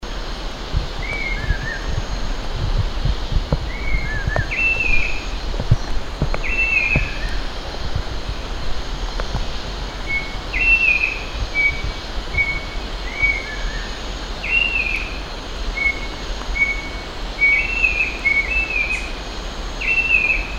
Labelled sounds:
Stripe-breasted Wren (Cantorchilus thoracicus)
- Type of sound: song
- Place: Puentes Colgantes, Arenal, San Carlos, Alajuela, Costa Rica
- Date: 2009-09-09 7:57